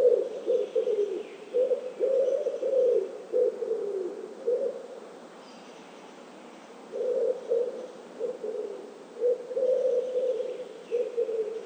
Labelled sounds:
Common Wood Pigeon (Columba palumbus)
- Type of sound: song